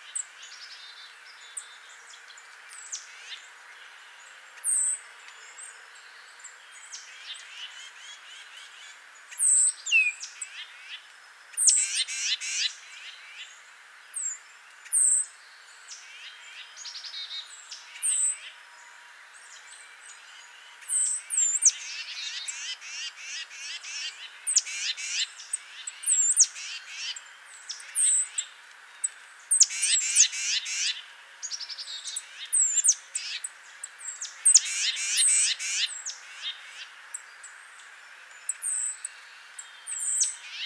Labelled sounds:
Tufted Titmouse (Baeolophus bicolor)
- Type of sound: call